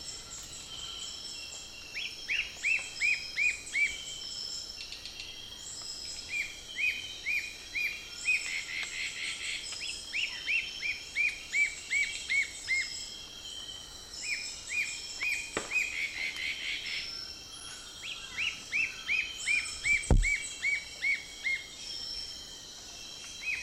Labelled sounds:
Pearly Antshrike (Megastictus margaritatus)